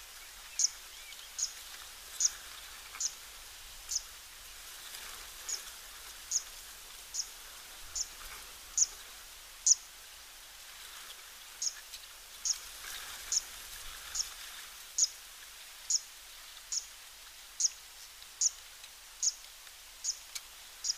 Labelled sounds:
Zitting Cisticola (Cisticola juncidis)
- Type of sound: song